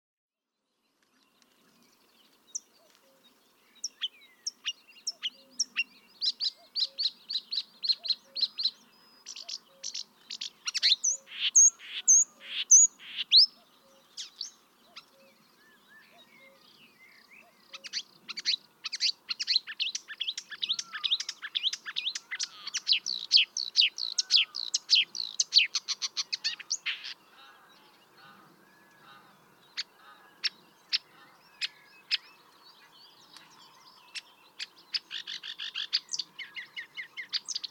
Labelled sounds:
Marsh Warbler (Acrocephalus palustris)
- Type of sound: song
- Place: Mechels Broek, Mechelen, Antwerpen, Belgium
- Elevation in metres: 0
- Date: 2020-05-31 06:50